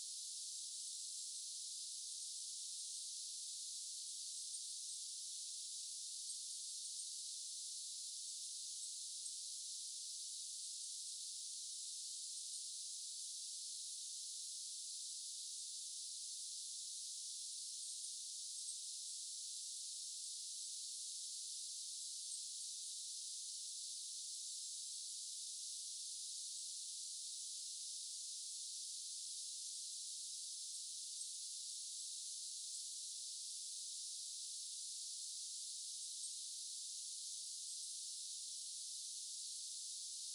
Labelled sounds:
Goldcrest (Regulus regulus)
- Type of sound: call